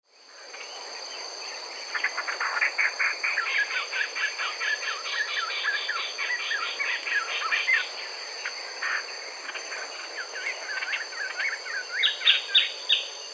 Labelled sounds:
Cabanis's Greenbul (Phyllastrephus cabanisi)
- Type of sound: call, song
- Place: Ruhija, Bwindi Impenetrable Forest, Kisoro, Western Region, Uganda
- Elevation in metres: 2400
- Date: 2015-02-26 14:01
- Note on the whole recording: One (two?) individual calling and singing from the understorey. Habitat: primary montane forest, secondary growth forest